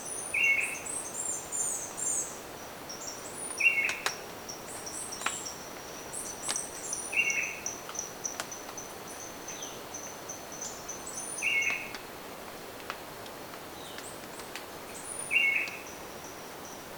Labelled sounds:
Grey-breasted Wood Wren (Henicorhina leucophrys)
- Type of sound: call